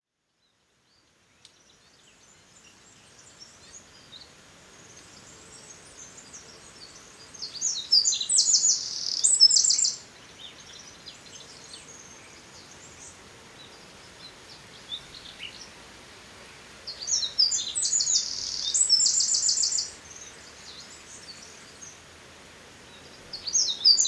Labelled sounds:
Eurasian Wren (Troglodytes troglodytes)
- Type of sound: song
- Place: Ribeira da Assêca - Ponte São Domingos, Tavira, Faro, Portugal
- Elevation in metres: 10
- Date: 2020-07-21 09:33